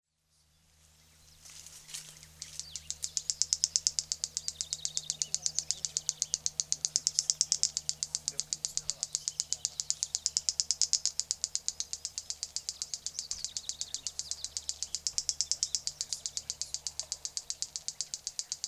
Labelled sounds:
Wren-like Rushbird (Phleocryptes melanops)
- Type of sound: song
- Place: Lake Huacarpay, Cusco, Peru
- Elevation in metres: 2500
- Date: 2011-11-10 7:30